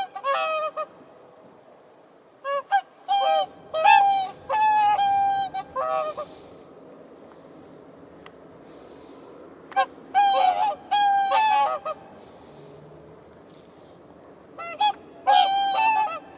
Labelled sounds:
Whooper Swan (Cygnus cygnus)